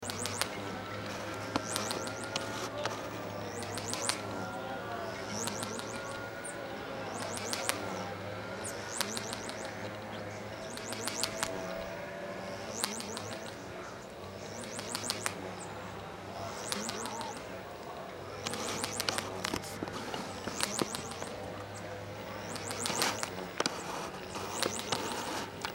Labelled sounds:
Amethyst Woodstar (Calliphlox amethystina)
- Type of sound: song, display song
- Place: Horizonte Azul II, Itupeva, São Paulo, Brazil
- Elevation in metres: 700
- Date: 2017-05-06 17:06